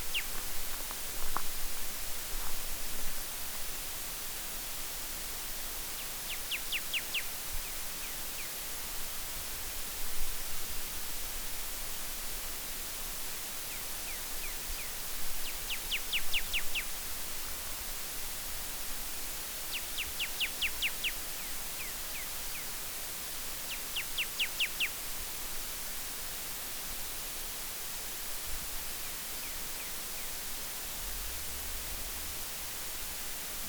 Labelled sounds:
Northern Cardinal (Cardinalis cardinalis)
- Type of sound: song